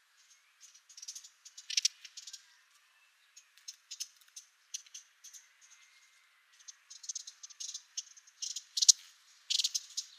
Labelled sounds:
Broad-billed Hummingbird (Cynanthus latirostris)
- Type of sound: call